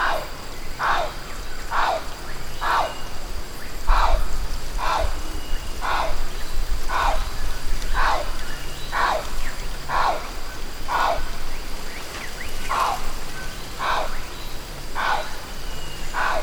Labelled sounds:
Buff-headed Coucal (Centropus milo)
- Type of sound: call